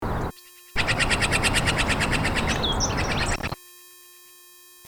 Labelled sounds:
Steller's Jay (Cyanocitta stelleri)
- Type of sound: call
- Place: Bike Trail Folsom, Sacramento County, California, United States
- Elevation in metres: 40
- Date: 2015-02-11 08:00
- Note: Rare in Sacramento County